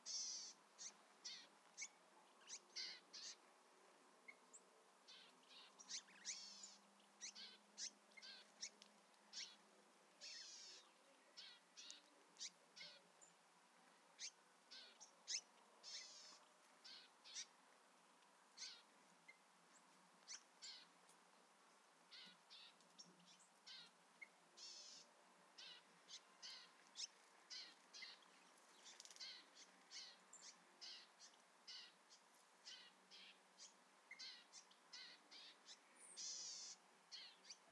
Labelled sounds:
White-lored Gnatcatcher (Polioptila albiloris)